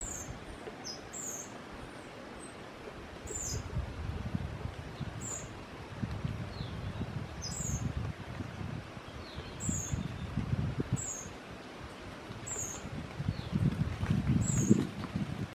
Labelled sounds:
Golden-collared Honeycreeper (Iridophanes pulcherrimus)
- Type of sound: call
- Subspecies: pulcherrimus
- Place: V/ Patoyaco San Francisco, Putumayo, Colombia
- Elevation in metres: 1800
- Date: 2015-11-23 09:00